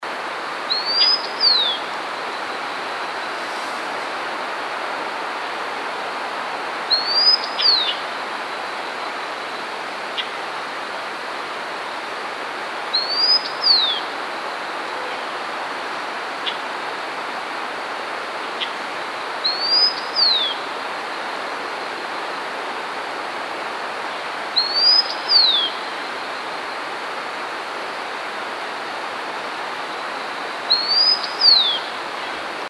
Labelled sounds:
Rufous-collared Sparrow (Zonotrichia capensis)
- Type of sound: song
- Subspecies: costaricensis
- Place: El Pelicano Lodge, Perez Zeledon, Costa Rica
- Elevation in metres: 1200
- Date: 2012-07-07
- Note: noise from the river below the lodge